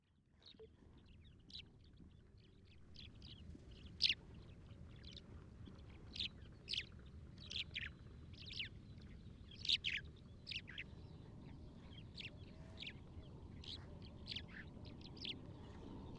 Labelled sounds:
Bimaculated Lark (Melanocorypha bimaculata)
- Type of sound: flight call
- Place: Dubai, United Arab Emirates
- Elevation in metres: 110
- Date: 2023-02-05 09:00